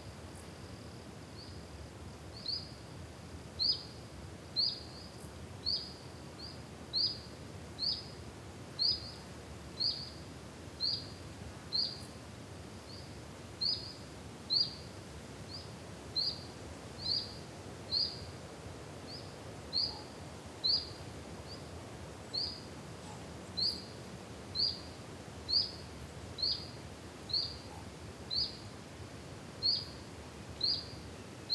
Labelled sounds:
Common Chiffchaff (Phylloscopus collybita)